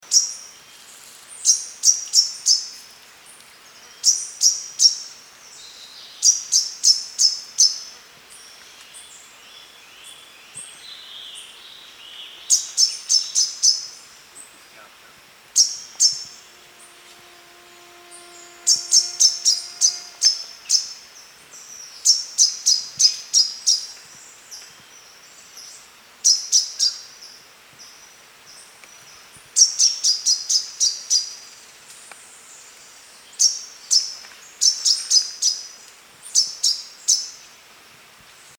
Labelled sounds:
Chestnut-capped Warbler (Basileuterus delattrii)
- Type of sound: call
- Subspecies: actuosus
- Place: Coiba Island, Panama
- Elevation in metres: 10
- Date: 2016-12-24